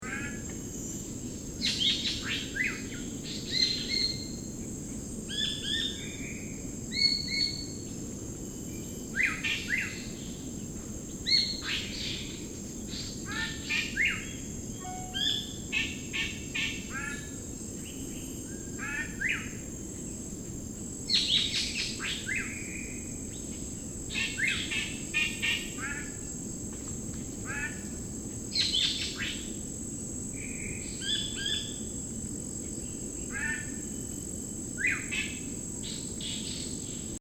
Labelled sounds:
Greater Racket-tailed Drongo (Dicrurus paradiseus)
- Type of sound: song
- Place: Singapore
- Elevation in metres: 50
- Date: 2015-11-26 08:18